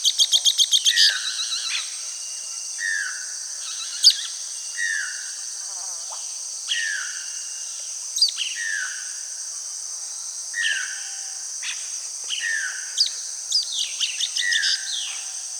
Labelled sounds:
Social Flycatcher (Myiozetetes similis)
- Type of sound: call